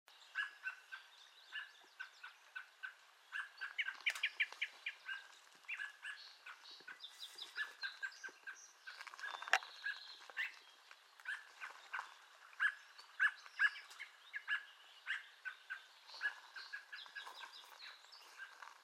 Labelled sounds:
American Robin (Turdus migratorius)
- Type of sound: alarm call, call
- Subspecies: propinquus
- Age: adult, juvenile
- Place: Lower Penstemon CG, South Hills, Idaho, United States
- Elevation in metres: 2000
- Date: 2018-06-12 18:46
- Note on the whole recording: calls from an adult and two barely-fledged juveniles, the calls from the juveniles perceptibly different; interval shortened at 1:08 (some juvenile calls quite different) and 1:50 (odd, burry veer type calls)